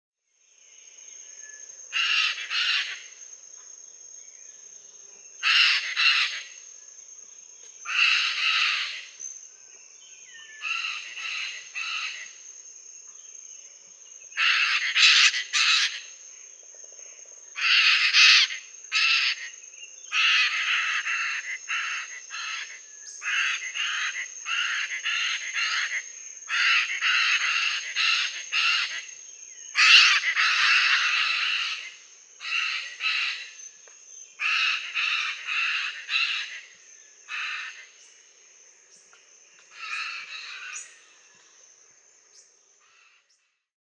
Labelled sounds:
Chestnut-fronted Macaw (Ara severus)